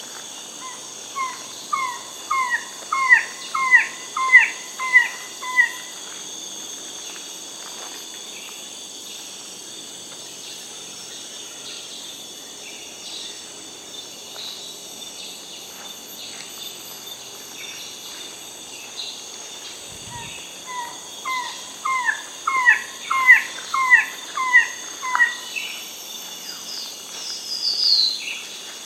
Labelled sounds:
Red-naped Trogon (Harpactes kasumba)
- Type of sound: song
- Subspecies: kasumba
- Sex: male
- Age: adult
- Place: Panti Bird Sanctuary, Johor, Malaysia
- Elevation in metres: 10
- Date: 2023-09-03 08:40